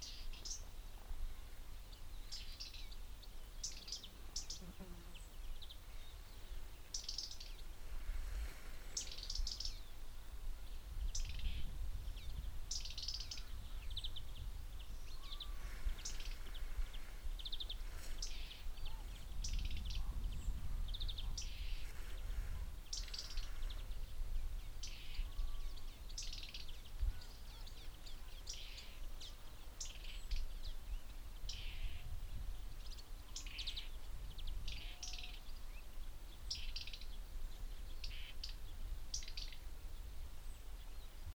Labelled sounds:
European Robin (Erithacus rubecula)
- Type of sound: call